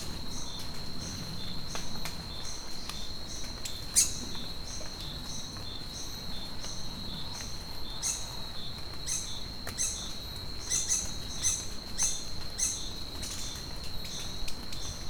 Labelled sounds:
Green Hermit (Phaethornis guy)